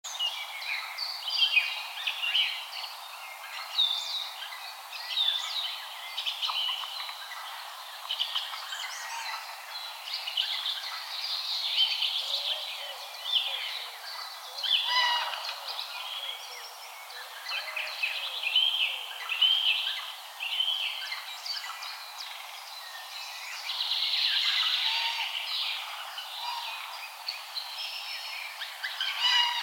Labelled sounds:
Eurasian Jay (Garrulus glandarius)
- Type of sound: spring calls
- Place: Augsburg, Siebentischwald, (ObgaWe), Germany
- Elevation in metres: 491
- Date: 2012-03-24
- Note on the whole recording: There were about10 Eurasian Jays in a mixed forest with high range of conifer wood -- They make a lot of different noise and sounds now in early spring. This ID belongs to XC97477, XC97511 and XC97512 -- same birds